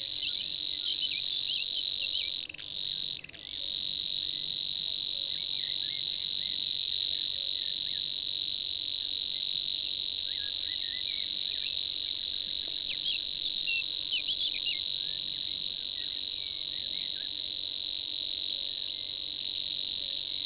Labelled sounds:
Savi's Warbler (Locustella luscinioides)
- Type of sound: song